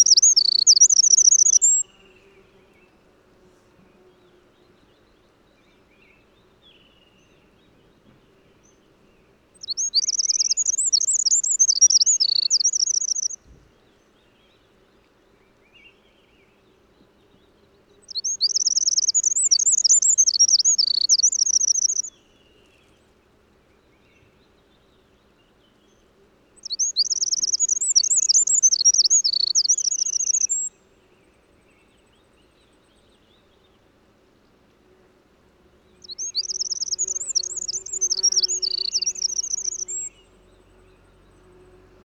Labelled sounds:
Eurasian Wren (Troglodytes troglodytes)
- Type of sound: song